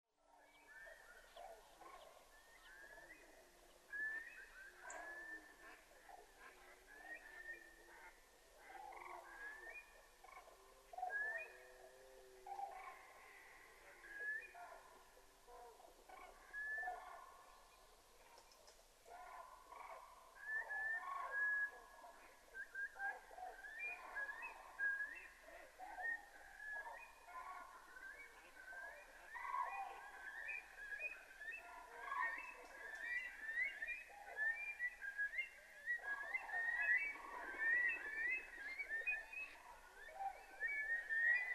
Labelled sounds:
Eurasian Curlew (Numenius arquata)
- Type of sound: call
- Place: Akcja Siemianowka Bird Ringing Station (near Siemianowka), Podlaskie Voivodeship, Poland
- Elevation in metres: 150
- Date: 2020-09-22 04:00
- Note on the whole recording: Recorded with Wildlife Acousitcs SM4